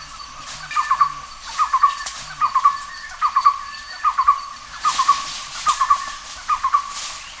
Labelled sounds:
Moustached Barbet (Psilopogon incognitus)
- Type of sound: song
- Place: Bokor National Park, Kampot Province, Cambodia
- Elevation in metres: 950
- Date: 2016-02-13 10:00